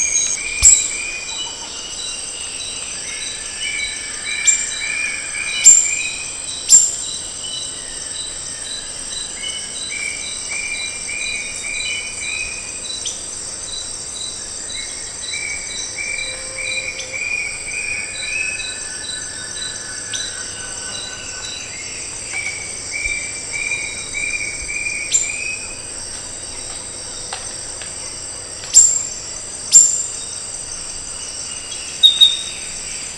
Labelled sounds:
Yellow-olive Flatbill (Tolmomyias sulphurescens)
- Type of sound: song
- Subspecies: insignis
- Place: near Autazes, amazonas., Brazil
- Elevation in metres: 30
- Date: 2014-05-26 07:00